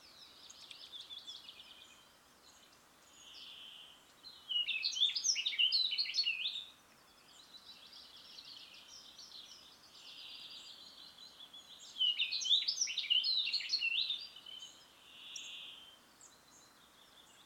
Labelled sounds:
Rustic Bunting (Emberiza rustica)